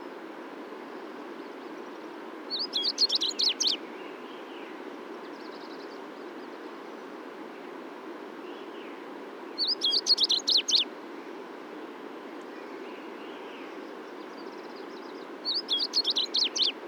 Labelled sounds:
Long-tailed Rosefinch (Carpodacus sibiricus)
- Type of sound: song